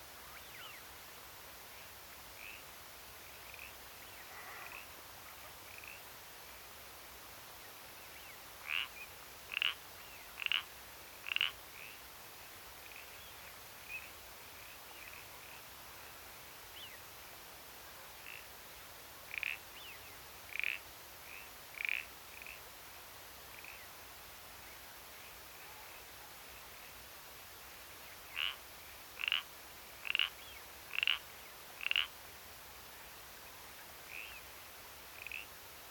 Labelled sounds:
Iberian parsley frog (Pelodytes ibericus)
- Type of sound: advertisement call